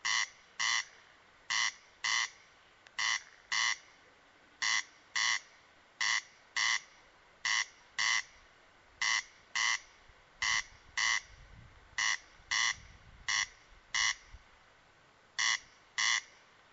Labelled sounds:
Corn Crake (Crex crex)
- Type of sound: song